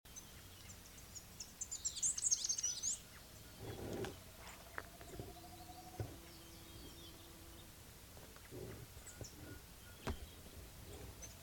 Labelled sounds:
Masked Flowerpiercer (Diglossa cyanea)